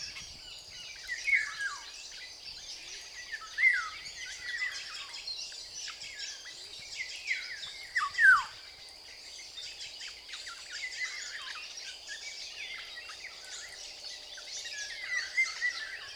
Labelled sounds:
Eurasian Golden Oriole (Oriolus oriolus)